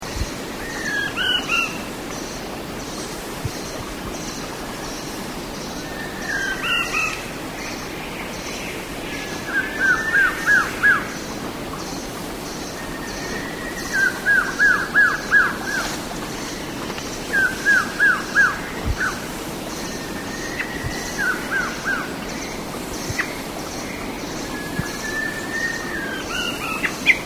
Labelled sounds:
Masked Trogon (Trogon personatus)
- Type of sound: call, song
- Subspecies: submontanus
- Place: Corani low, Cochabamba, Bolivia
- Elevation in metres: 2500
- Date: 1992-08-29